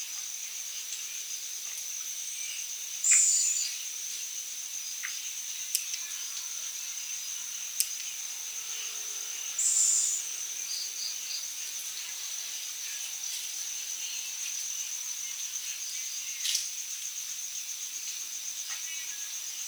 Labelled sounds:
Sunda Scops Owl (Otus lempiji)
- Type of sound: begging call